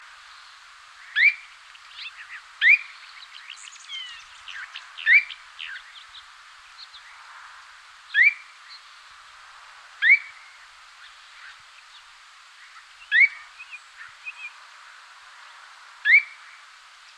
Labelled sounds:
Phainopepla (Phainopepla nitens)
- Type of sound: call
- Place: Anza-Borrego desert, CA, United States
- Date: 2007-02-20 06:40
- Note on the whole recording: ID certainty 100%. (Archiv. tape 500 side A track 442 seq. B)